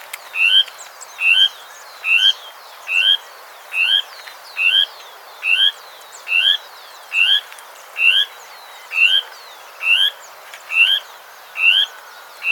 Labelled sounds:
Dusky Tapaculo (Scytalopus fuscus)
- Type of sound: call